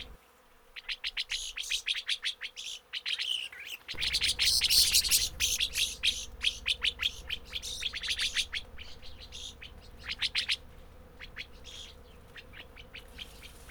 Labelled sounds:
Rosy Starling (Pastor roseus)
- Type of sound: call